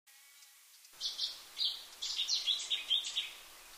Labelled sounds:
Cetti's Warbler (Cettia cetti)
- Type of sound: song
- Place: vado del río quema, aznalcázar, sevilla, andalucía, Spain
- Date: 2016-02-24